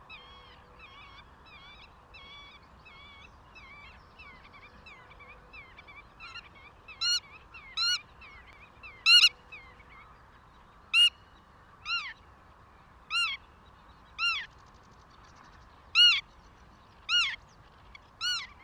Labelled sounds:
Black-tailed Godwit (Limosa limosa)